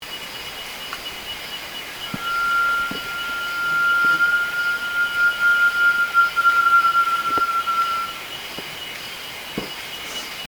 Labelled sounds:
Brazilian Tinamou (Crypturellus strigulosus)
- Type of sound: song
- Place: Cristalino Jungle Lodge-Torre 2, Alta Floresta, Mato Grosso, Brazil
- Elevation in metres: 280
- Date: 2018-09-20 10:00
- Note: in terra firme forest